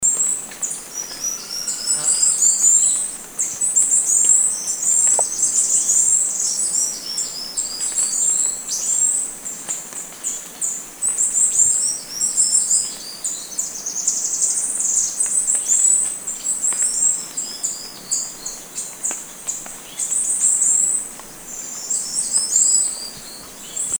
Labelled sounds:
Brown Tanager (Orchesticus abeillei)
- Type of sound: canto
- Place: PE Intervales, Ribeirao Grande-SP, São Paulo, Brazil
- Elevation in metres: 950
- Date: 2017-03-21 16:40
- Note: remarks:2 indivíduos visualizados; habitat:Mata Atlântica - altitude; recorder:Sony PCM-M10; microphone:Sennheiser ME-066; volume setting:6.; weather:Nublado